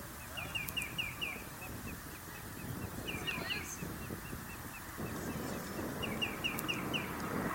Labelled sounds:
Common Greenshank (Tringa nebularia)
- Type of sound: call
- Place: Sapal do Coura, Caminha, Viana do Castelo, Portugal
- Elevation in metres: 0
- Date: 2022-10-02 09:14